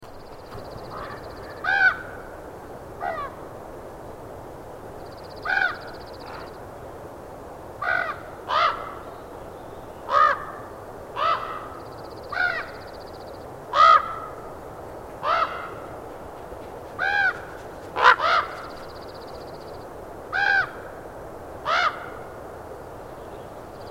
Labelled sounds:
Northern Raven (Corvus corax)
- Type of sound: call
- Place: Rocky Mountain National Park, CO, United States
- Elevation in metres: 2500
- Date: 2009-06-30
- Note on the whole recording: about 8 birds